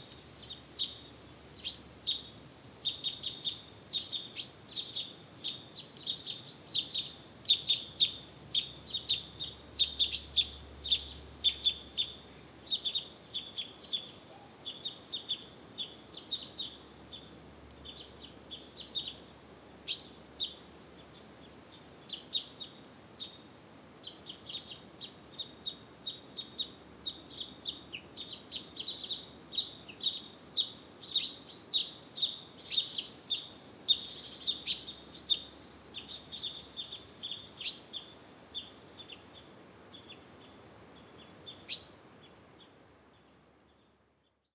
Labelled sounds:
Parrot Crossbill (Loxia pytyopsittacus)
- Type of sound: flight call